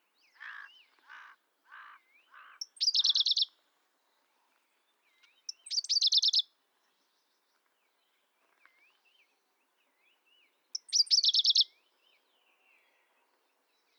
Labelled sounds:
Yellow-streaked Warbler (Phylloscopus armandii)
- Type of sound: song